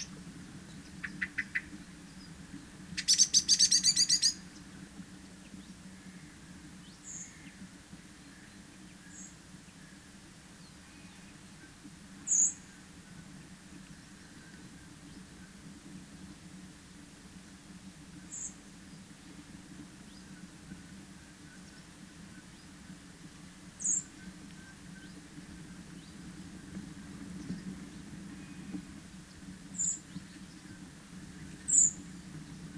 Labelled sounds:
Common Blackbird (Turdus merula)
- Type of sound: call